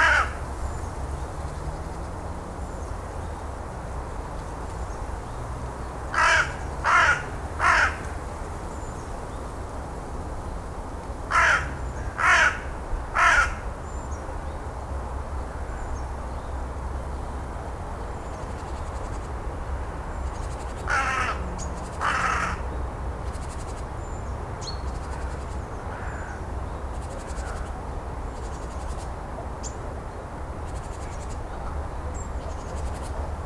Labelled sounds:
Hooded Crow (Corvus cornix)
- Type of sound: call